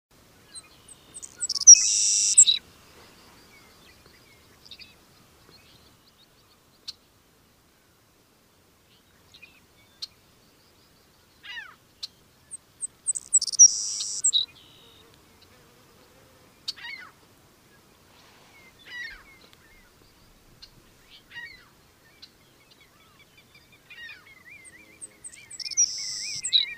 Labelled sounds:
Savannah Sparrow (Passerculus sandwichensis)
- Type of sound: song
- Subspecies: nevadensis
- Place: Sierra Valley, Plumas County, California, United States
- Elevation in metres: 1500
- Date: 2013-05-10 06:48